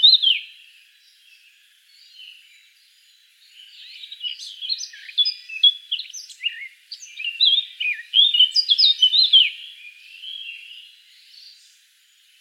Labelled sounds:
Eurasian Blackcap (Sylvia atricapilla)
- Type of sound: song